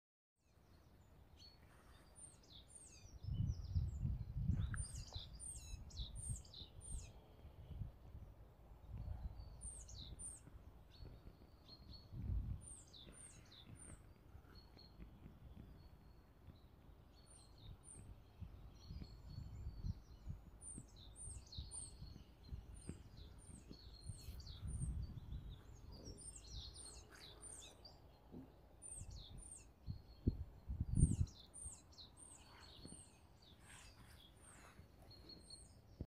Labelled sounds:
Great Tit (Parus major)
- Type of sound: call, song
- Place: Peine (near Edemissen), Niedersachsen, Germany
- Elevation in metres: 50
- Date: 2019-03-09 10:30
- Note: Unusual song/ call